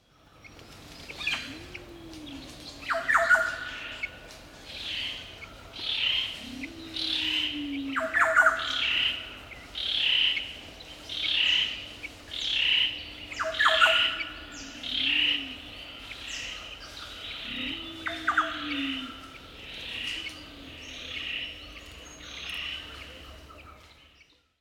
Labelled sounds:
Varied Triller (Lalage leucomela)
- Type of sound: song
- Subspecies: rufiventris
- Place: Middle Point, Northern Territory, Australia
- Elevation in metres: 0
- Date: 2012-10-25 08:30